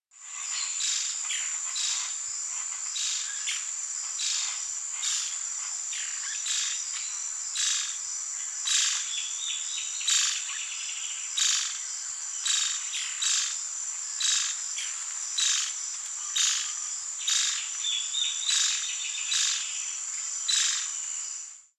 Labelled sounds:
Southern Chestnut-tailed Antbird (Sciaphylax hemimelaena)
- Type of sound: ID certainty 100%. (Archiv. tape 543 side A track 132 seq. A)